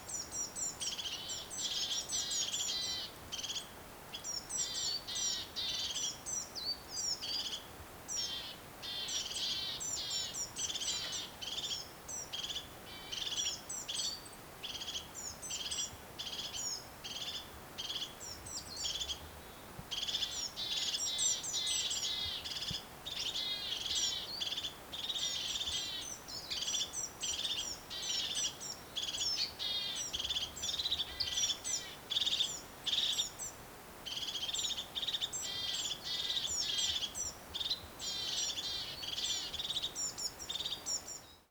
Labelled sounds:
European Crested Tit (Lophophanes cristatus)